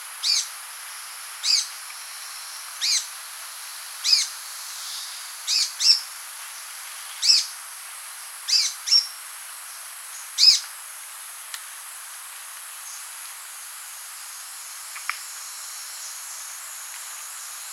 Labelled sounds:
Plain Sunbird (Anthreptes simplex)
- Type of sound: begging call